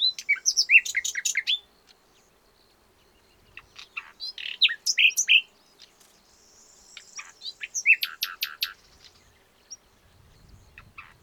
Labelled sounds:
Common Nightingale (Luscinia megarhynchos)
- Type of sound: song